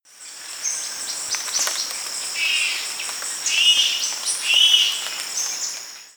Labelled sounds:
Zimmer's Flatbill (Tolmomyias assimilis)
- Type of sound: song
- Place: Roura, Montagne des Chevaux, French Guiana
- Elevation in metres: 110
- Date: 2020-01-01 11:00